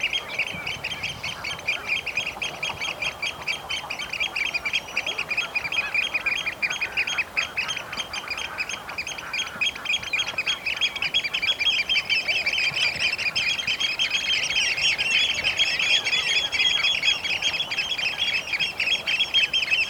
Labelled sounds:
Eurasian Oystercatcher (Haematopus ostralegus)
- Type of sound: display song